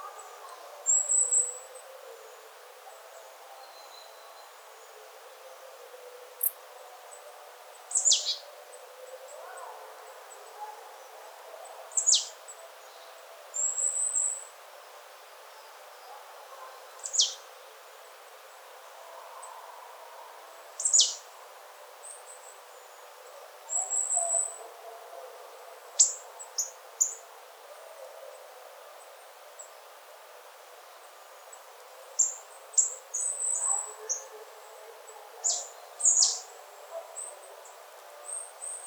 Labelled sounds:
Marsh Tit (Poecile palustris)
- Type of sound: call